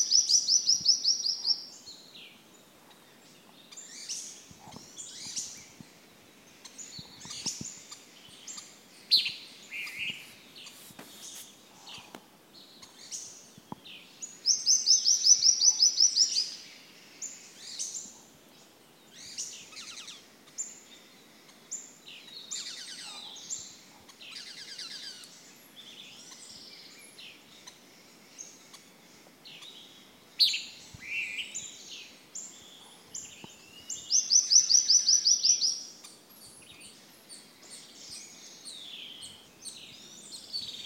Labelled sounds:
White-browed Gnatcatcher (Polioptila bilineata)